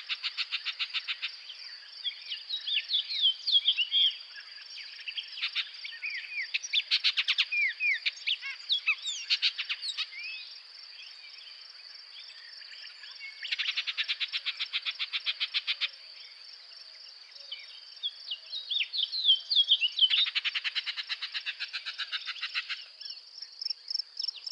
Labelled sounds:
Bullock's Oriole (Icterus bullockii)